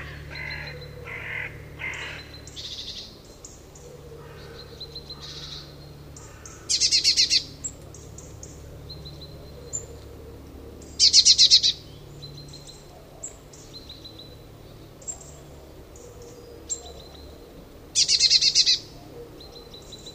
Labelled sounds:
Eurasian Blue Tit (Cyanistes caeruleus)
- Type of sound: call